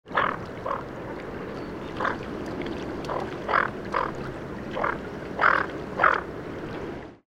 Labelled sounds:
Greater Scaup (Aythya marila)
- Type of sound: call
- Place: Road Nome to Safety Sound, Nome, Alaska, United States
- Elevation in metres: 10
- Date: 2016-06-01 14:00